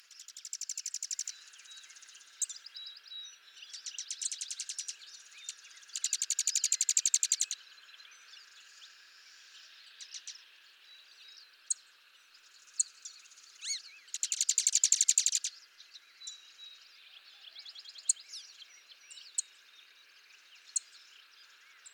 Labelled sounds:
Striped Sparrow (Oriturus superciliosus)
- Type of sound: call, song
- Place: Parque Estatal Sierra Morelos, Toluca de Lerdo, Toluca, Estado de México, Mexico
- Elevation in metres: 2700
- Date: 2022-04-04 09:00